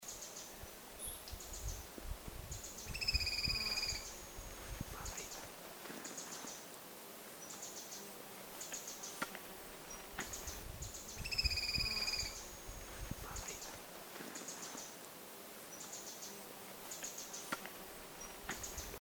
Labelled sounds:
Black-throated Tody-Tyrant (Hemitriccus granadensis)
- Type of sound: call
- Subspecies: granadensis
- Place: Camino a las Torres - La Ruidosa, Colombia
- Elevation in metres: 2200
- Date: 2021-01-18 08:30